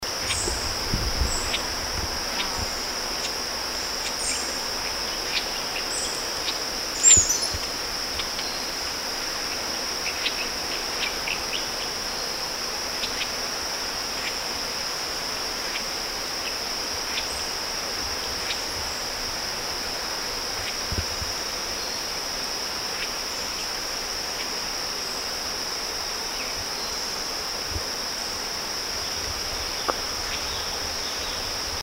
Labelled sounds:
Banded Wattle-eye (Platysteira laticincta)
- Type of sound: song
- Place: Lake Awing, Bamenda Highlands, Cameroon
- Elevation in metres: 2150
- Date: 2012-04-06
- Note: In the undestory of a Eucalyptus forest